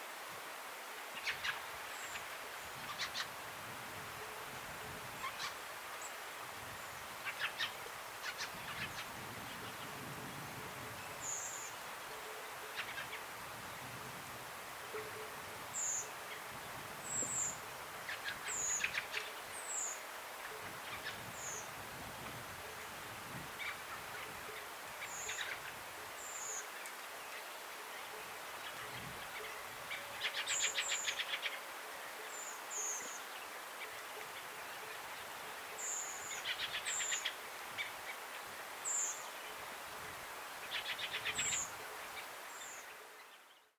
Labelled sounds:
Fieldfare (Turdus pilaris)
- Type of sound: call